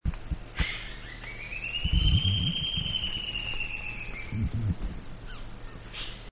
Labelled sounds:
Olivaceous Woodcreeper (Sittasomus griseicapillus)
- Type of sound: song
- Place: Serra dos Carajás, PA, Brazil
- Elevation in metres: 300
- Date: 2008-02-23 07:30